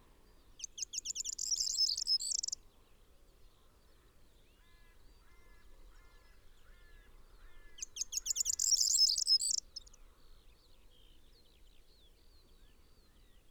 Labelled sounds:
Corn Bunting (Emberiza calandra)
- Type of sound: song